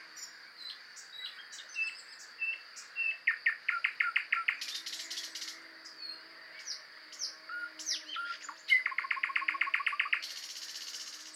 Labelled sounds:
Thrush Nightingale (Luscinia luscinia)
- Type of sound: song